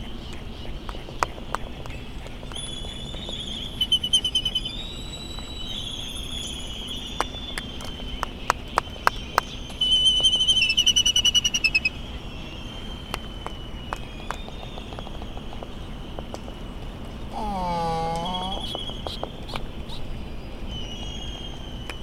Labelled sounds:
Laysan Albatross (Phoebastria immutabilis)